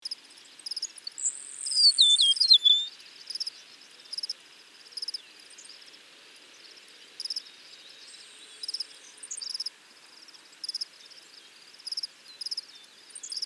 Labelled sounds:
Eastern Meadowlark (Sturnella magna)
- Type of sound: song
- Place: Afton State Park, Washington County, Minnesota, United States
- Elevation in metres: 240
- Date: 2016-06-05 7:01
- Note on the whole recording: Singing from along a prairie trail. Clear and cool morning